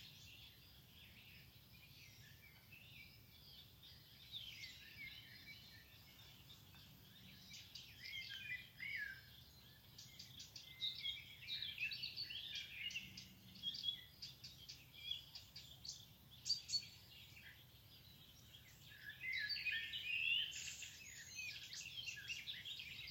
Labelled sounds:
Blyth's Reed Warbler (Acrocephalus dumetorum)
- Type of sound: song